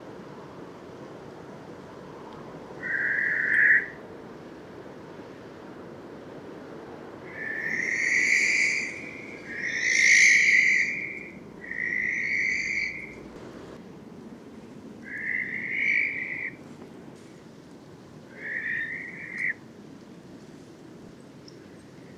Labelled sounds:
Western Barn Owl (Tyto alba)
- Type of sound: call, nocturnal flight call
- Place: Ireland (near Aldergrove), Antrim And Newtownabbey, Ireland
- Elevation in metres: 40
- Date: 2020-03-23 20:30